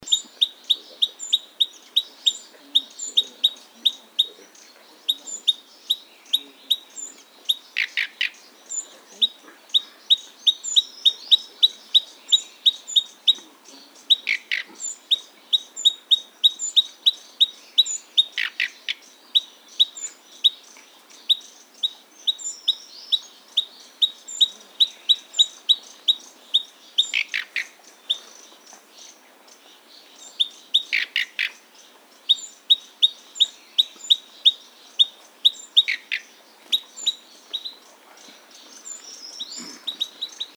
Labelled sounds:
Collared Bush Robin (Tarsiger johnstoniae)
- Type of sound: call
- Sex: female
- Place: Dasyeushan Forest Reserve (upper section), Taiwan
- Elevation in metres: 2600
- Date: 2014-05-29 10:50
- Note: Sound ID kindly confirmed by Ko Jerome. Same individual as XC189050